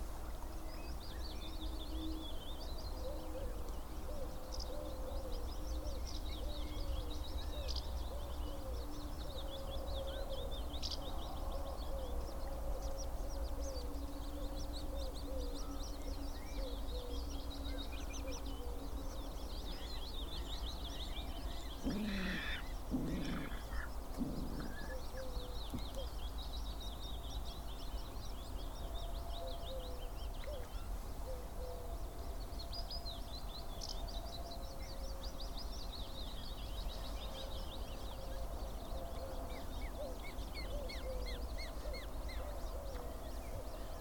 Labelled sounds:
Water Rail (Rallus aquaticus)
- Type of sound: call